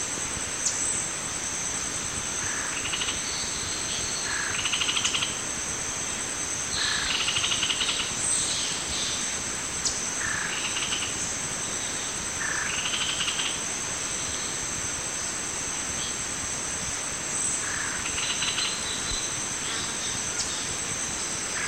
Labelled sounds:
Black-throated Trogon (Trogon rufus)
- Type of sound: call
- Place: La Selva CR, Heredia 0 -, Costa Rica
- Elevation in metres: 200
- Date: 1991-12-25 07:00